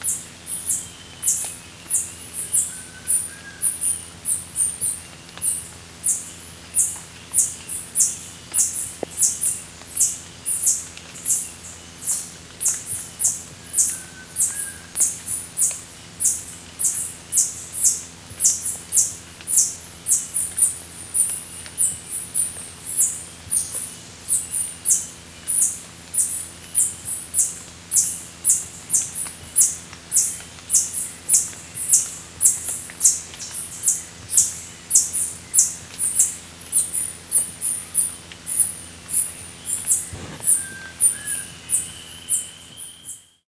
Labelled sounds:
Dusky Bush Tanager (Chlorospingus semifuscus)
- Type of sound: song